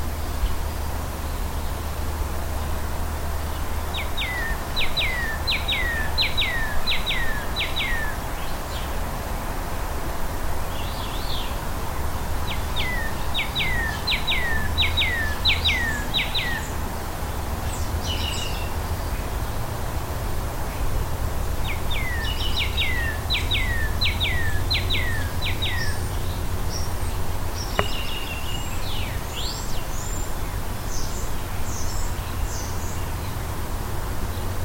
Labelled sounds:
Northern Cardinal (Cardinalis cardinalis)
- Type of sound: song